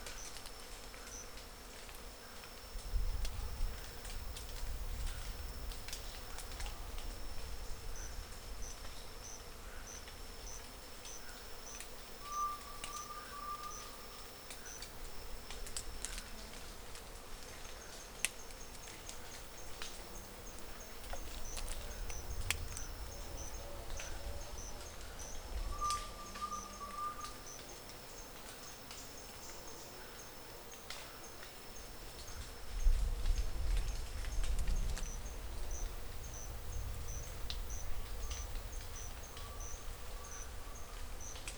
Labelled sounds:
Undulated Tinamou (Crypturellus undulatus)
- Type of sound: song